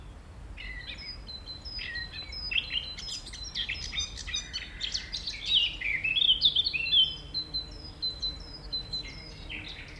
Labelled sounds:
Eurasian Blackcap (Sylvia atricapilla)
- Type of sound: song
- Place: Berlin, Berlin, Germany
- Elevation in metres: 70
- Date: 2008-04-30 00:00